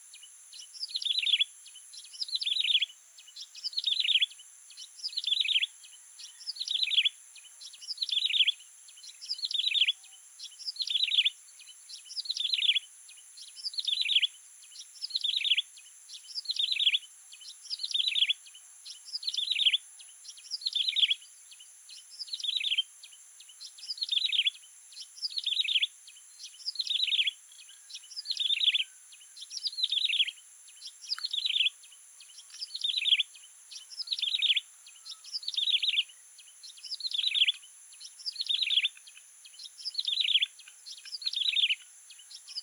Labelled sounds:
Yellow-bellied Prinia (Prinia flaviventris)
- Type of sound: song